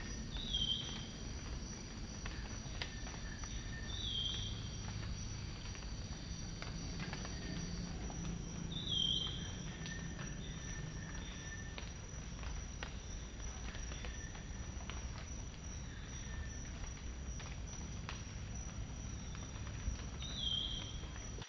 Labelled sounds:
Bornean Black-capped Babbler (Pellorneum capistratoides)
- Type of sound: song
- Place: Rainforest Discovery Center, Sepilok, Sabah, Borneo, Malaysia
- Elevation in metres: 20
- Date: 2022-09-13 07:00